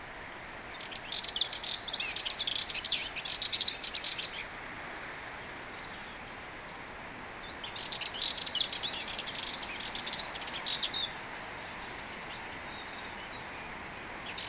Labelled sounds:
Sardinian Warbler (Curruca melanocephala)
- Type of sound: alarm call, song
- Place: Forêt de Maure, Var, Provence-Alpes-Côte d'Azur, France
- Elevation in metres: 220
- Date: 2019-04-28 07:53
- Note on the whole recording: Clearly a mediterranean Sylvia Sp., but which one?